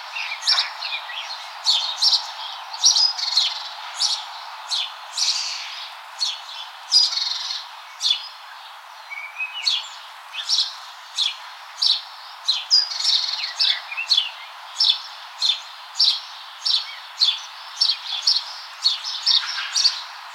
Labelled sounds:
House Sparrow (Passer domesticus)